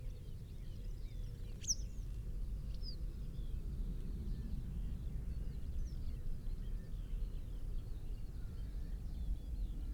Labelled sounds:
Western Yellow Wagtail (Motacilla flava)
- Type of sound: flight call
- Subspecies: flavissima
- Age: adult
- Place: Ryedale District (near West Lutton), North Yorkshire, England, United Kingdom
- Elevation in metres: 110
- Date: 2020-07-10 07:29